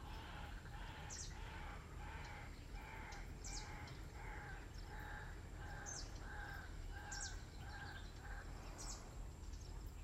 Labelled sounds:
Greenish Warbler (Phylloscopus trochiloides)
- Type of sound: call